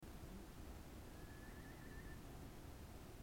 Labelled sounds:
Western Barn Owl (Tyto alba)
- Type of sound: song
- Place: Leno, Provincia di Brescia, Lombardia, Italy
- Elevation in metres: 70
- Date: 2021-03-24 01:00